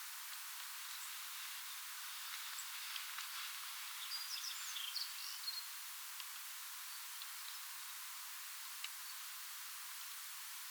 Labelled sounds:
Black-faced Bunting (Emberiza spodocephala)
- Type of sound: song